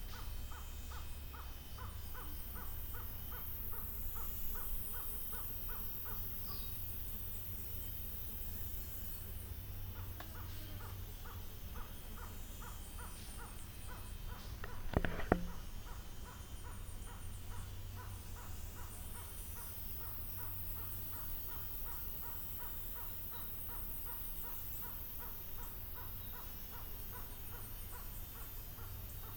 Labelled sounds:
Slaty-tailed Trogon (Trogon massena)
- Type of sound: song